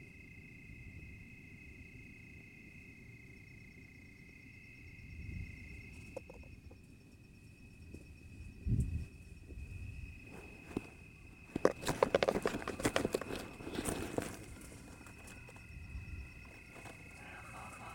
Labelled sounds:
Townsend's Shearwater (Puffinus auricularis)
- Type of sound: call